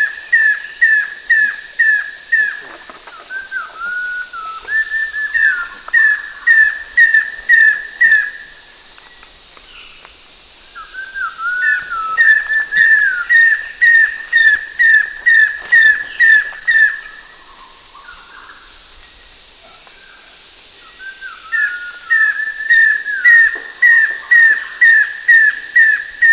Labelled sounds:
Black-throated Wren-Babbler (Turdinus atrigularis)